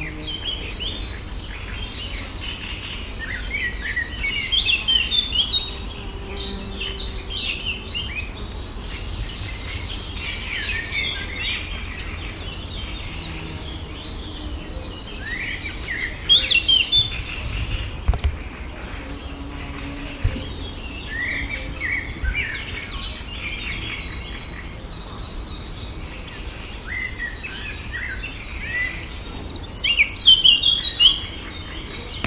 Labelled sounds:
Eurasian Blackcap (Sylvia atricapilla)
- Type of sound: song